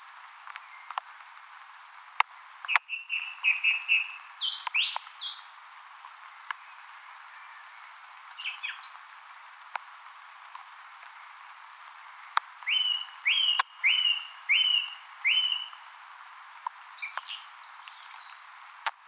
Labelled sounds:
Song Thrush (Turdus philomelos)
- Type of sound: song